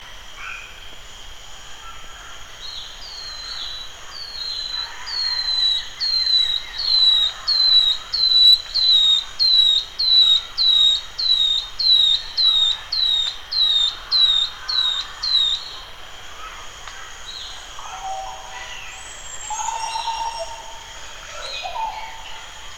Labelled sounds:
Rufous-bellied Antwren (Isleria guttata)
- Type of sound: song
- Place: Lower Rio Caura area, Bolivar, Venezuela
- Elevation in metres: 50
- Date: 1997-03-25 07:00
- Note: ID certainty 100%. (Archiv. tape 57 side B track 8 seq. C)